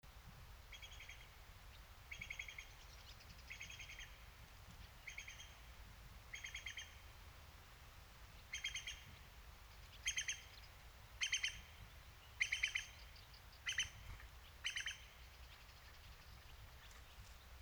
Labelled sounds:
Iberian Green Woodpecker (Picus sharpei)
- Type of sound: call
- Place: Alto Guadalquivir (near Villafranca de Córdoba), Córdoba, Andalucía, Spain
- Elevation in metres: 170
- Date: 2018-03-22